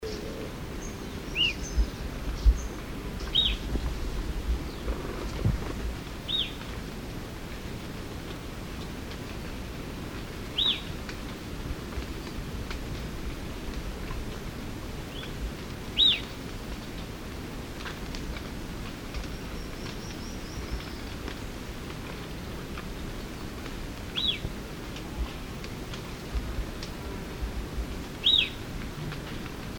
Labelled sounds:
Sierran Elaenia (Elaenia pallatangae)
- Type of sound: call
- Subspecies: pallatangae
- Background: Elaenia albiceps (first call)
- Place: Loja: Celica mts.: w-slope between Celica and Guachanamá, Ecuador
- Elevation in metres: 2450
- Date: 1991-04-13 07:00